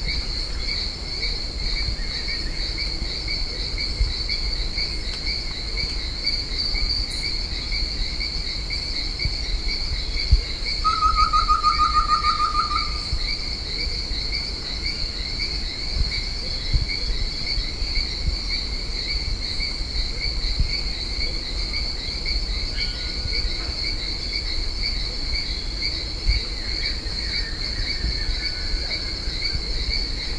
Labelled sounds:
Amazonian Pygmy Owl (Glaucidium hardyi)
- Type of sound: song